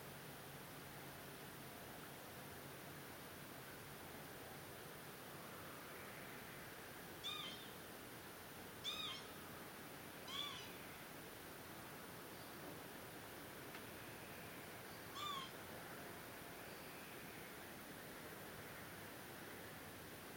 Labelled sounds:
Northern Lapwing (Vanellus vanellus)
- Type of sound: flight call
- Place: Arnhem, Arnhem, Gelderland, Netherlands
- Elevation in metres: 10
- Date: 2015-10-27 02:00